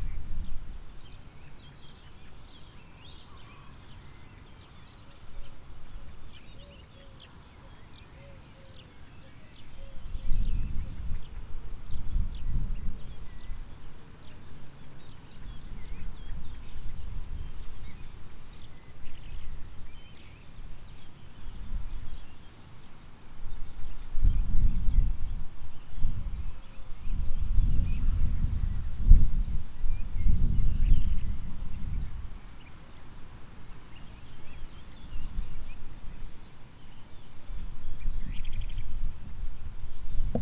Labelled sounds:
Eurasian Collared Dove (Streptopelia decaocto)
- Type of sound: song